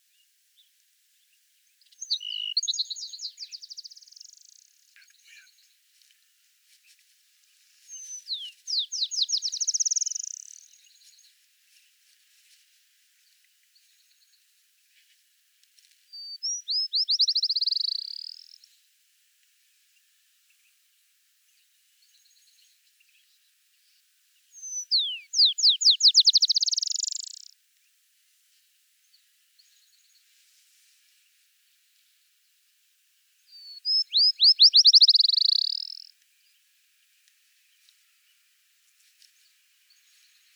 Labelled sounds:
Black-chinned Sparrow (Spizella atrogularis)
- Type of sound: song